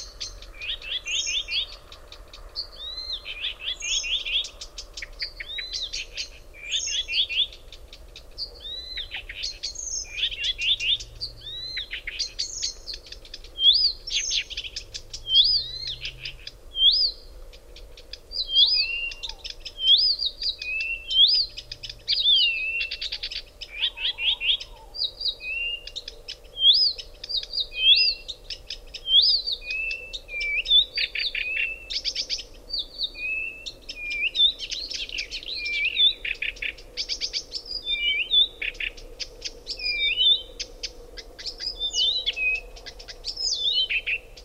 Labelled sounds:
Blyth's Reed Warbler (Acrocephalus dumetorum)